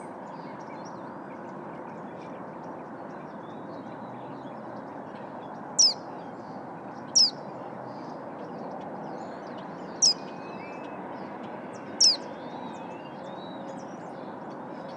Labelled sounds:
Verdin (Auriparus flaviceps)
- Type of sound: call